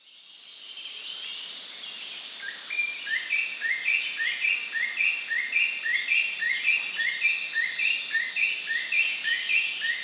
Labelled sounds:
Rufous-tailed Tailorbird (Orthotomus sericeus)
- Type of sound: song
- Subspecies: sericeus
- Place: Lambir Hills National Park, Sarawak, Malaysia
- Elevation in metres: 170
- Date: 2015-07-25 08:00